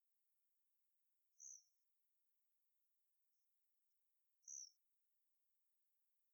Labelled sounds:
European Pied Flycatcher (Ficedula hypoleuca)
- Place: Ombrée d'Anjou, Maine-et-Loire, Pays de la Loire, France
- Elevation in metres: 70
- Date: 2019-09-01 00:30